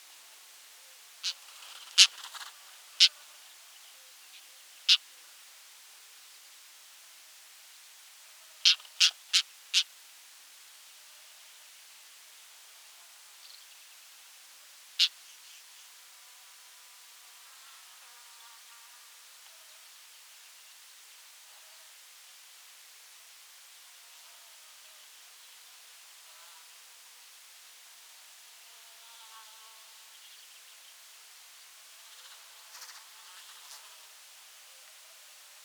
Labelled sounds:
Western Black-eared Wheatear (Oenanthe hispanica)
- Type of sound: call, dry call, wingbeats
- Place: Tudela (near Ablitas), Navarra, Navarra, Spain
- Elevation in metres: 380
- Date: 2018-07-03 07:00